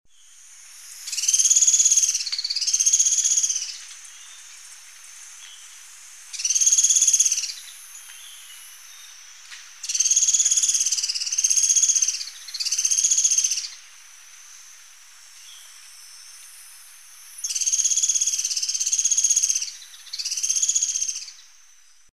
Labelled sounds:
Moss-backed Tanager (Bangsia edwardsi)
- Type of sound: agitated calls (or alarm calls?)
- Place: Esmeraldas: 7 km WNW Lita, Ecuador
- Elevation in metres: 900
- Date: 1997-08-29